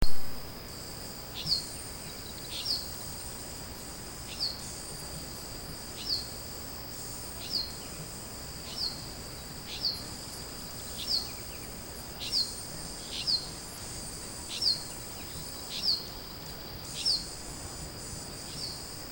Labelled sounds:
Grey Bush Chat (Saxicola ferreus)
- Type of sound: call
- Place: Kawlin (near Taungbon), Katha, Sagaing Region, Myanmar
- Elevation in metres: 320
- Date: 2019-01-17 09:00